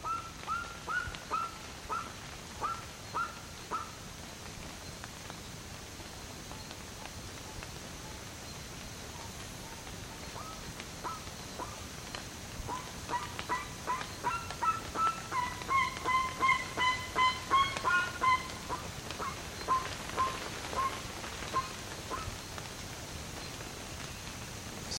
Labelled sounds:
Crested Guan (Penelope purpurascens)
- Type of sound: call